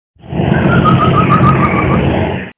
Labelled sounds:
Crescent-chested Babbler (Cyanoderma melanothorax)
- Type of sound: call
- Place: Kakek Bodo camping ground, Prigen, East Java, Indonesia
- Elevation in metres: 1030
- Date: 2013-07-26 08:06